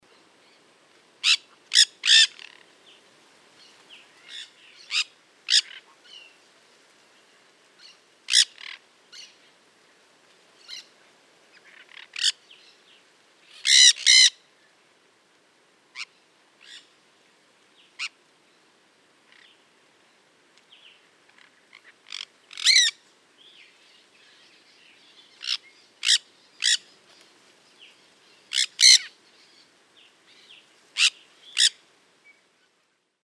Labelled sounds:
Nanday Parakeet (Aratinga nenday)
- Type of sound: call
- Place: Aquidauana, MS. Fazenda Aguapé, Brazil
- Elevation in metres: 128
- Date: 2004-07-16 10:54
- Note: Gallery forest beside open water. Several birds